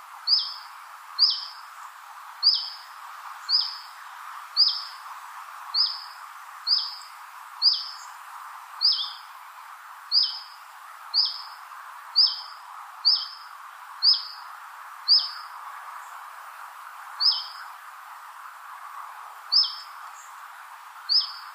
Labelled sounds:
Common Chiffchaff (Phylloscopus collybita)
- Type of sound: call